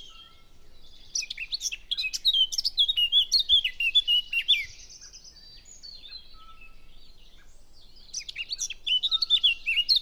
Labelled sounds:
Eurasian Blackcap (Sylvia atricapilla)
- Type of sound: song